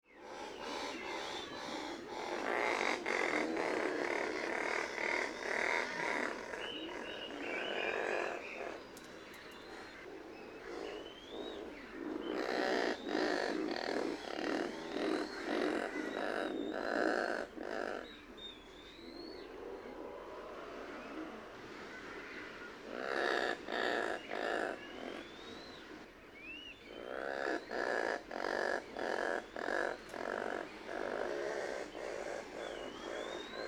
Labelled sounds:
Razorbill (Alca torda)
- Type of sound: call
- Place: Stora Karlsö, Gotland, Sweden
- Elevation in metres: 30
- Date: 2018-07-06 01:05
- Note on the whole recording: Call from breeding clif